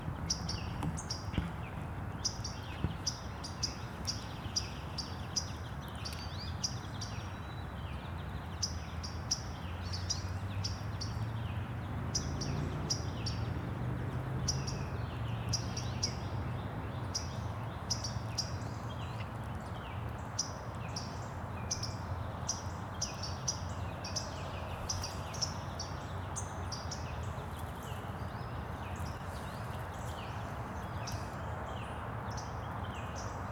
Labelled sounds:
Northern Waterthrush (Parkesia noveboracensis)
- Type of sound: call
- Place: 4 (near Shreveport), Caddo Parish, Louisiana. Stoner woods, south end., United States
- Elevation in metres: 50
- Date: 2013-04-28 11:00
- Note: Spring migrants- at least 4 of 6 NOWA at this exact location were chipping in cut